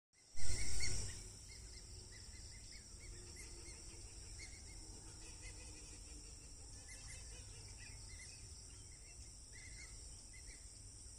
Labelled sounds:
Andaman Teal (Anas albogularis)
- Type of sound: alarm call, flight call, song, subsong
- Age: adult, juvenile, nestling
- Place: Ograbraj (near Hobdipur RV), Andaman and Nicobar Islands, India
- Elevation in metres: 0
- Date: 2023-01-23 06:30